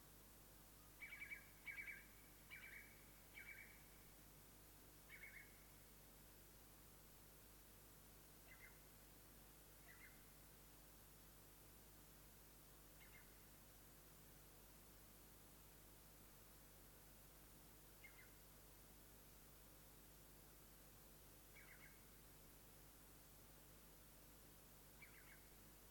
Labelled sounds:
Eurasian Curlew (Numenius arquata)
- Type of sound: flight call
- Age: adult
- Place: Rùm, Highland Council, Scotland, United Kingdom
- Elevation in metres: 10
- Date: 2021-04-25 00:05